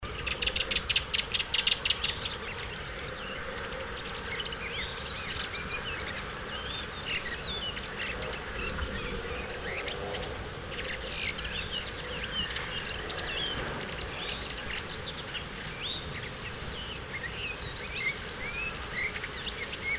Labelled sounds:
Redwing (Turdus iliacus)
- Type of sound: subsong
- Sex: male
- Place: Łomianki (near Łomianki Dolne), Warsaw West County, Masovian Voivodeship, Poland
- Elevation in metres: 80
- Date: 2013-04-11 17:00
- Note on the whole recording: Characteristically started with alarm call, subsong on migration, in usual situation on migration low from the thick shrubs - here Blackthorn (Prunus spinosa)